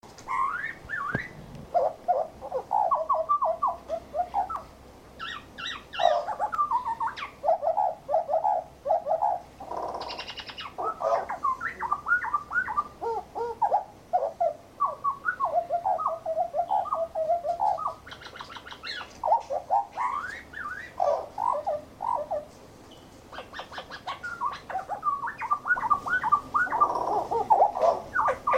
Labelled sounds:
Black Butcherbird (Melloria quoyi)
- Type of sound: call, song
- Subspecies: rufescens
- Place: Cassowary House, Kuranda, Queensland, Australia
- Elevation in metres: 360
- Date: 2016-06-28 16:00
- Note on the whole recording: The pair of adults came in to the veranda, and this one sat singing on a chair about a metre away. The song includes mimicry of Noisy Pitta call. I rewarded it with some cheese after such a nice performance